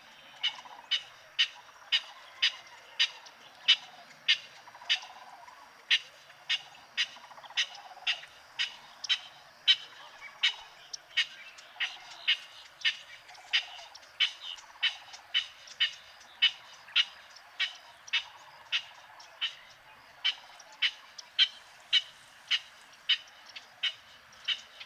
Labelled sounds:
King Rail (Rallus elegans)
- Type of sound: call